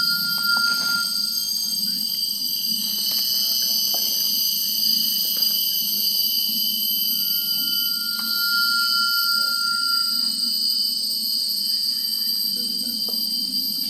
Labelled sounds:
Rail-babbler (Eupetes macrocerus)
- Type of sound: song